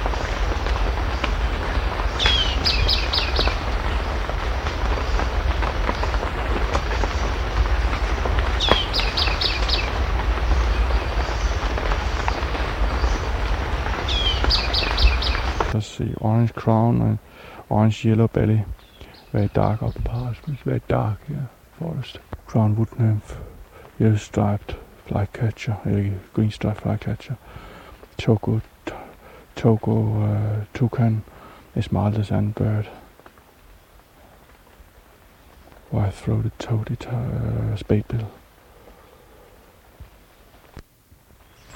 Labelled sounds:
Orange-bellied Euphonia (Euphonia xanthogaster)